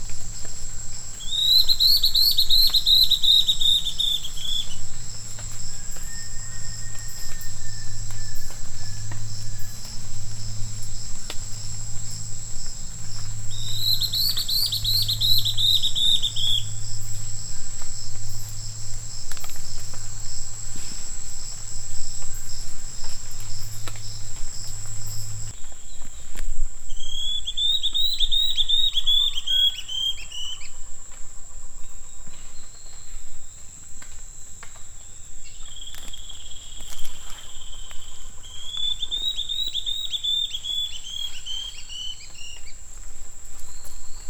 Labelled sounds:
Spotted Antbird (Hylophylax naevioides)
- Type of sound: song
- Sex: male
- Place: Pipeline Road, Soberania National Park, Panama
- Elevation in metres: 70
- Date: 2018-07-03 07:32
- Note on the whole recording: The singing male was very close to me for the first two songs, then he moved a bit farther away